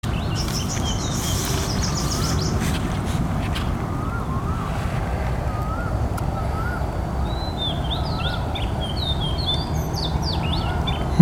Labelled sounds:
Purple Sunbird (Cinnyris asiaticus)
- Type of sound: song
- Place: Tambon Sam Roi Yot, Amphoe Sam Roi Yot, Chang Wat Prachuap Khiri Khan, Thailand
- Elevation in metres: 10
- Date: 2016-01-30 09:00